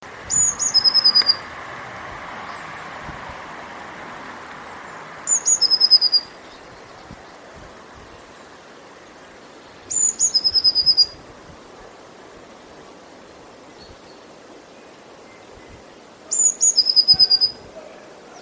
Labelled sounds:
Eurasian Blue Tit (Cyanistes caeruleus)
- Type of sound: song
- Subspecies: caeruleus
- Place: Kuligow, Mazowieckie region, Poland
- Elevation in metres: 70
- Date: 2009-03-29
- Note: one of a variety of different songs used by this species at this location